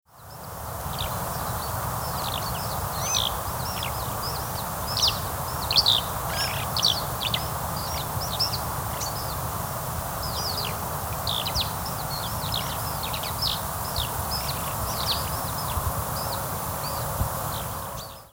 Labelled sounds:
Eurasian Skylark (Alauda arvensis)
- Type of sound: call
- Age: adult, juvenile
- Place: Send, Surrey, England, United Kingdom
- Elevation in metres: 20